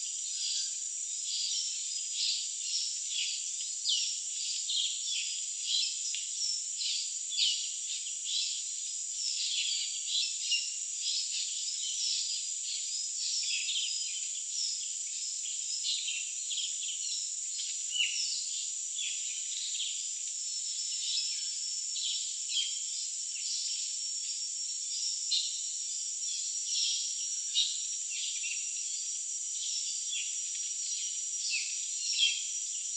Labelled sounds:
Asian Glossy Starling (Aplonis panayensis)
- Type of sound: call